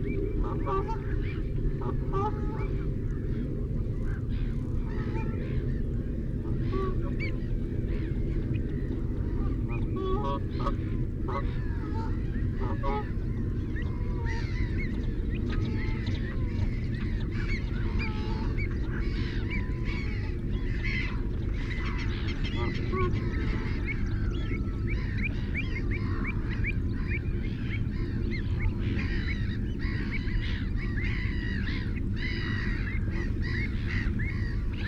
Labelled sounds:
Black-headed Gull (Chroicocephalus ridibundus)
- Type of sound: call